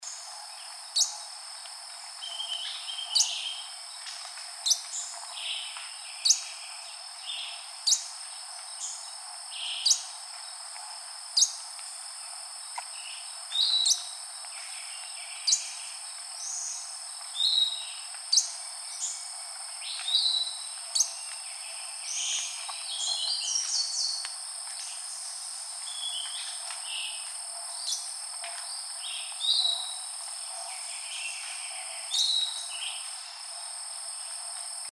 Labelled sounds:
Yellow-lored Tody-Flycatcher (Todirostrum poliocephalum)
- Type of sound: call
- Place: São José dos Campos, São Paulo, Brazil
- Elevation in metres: 600
- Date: 2013-01-24 10:00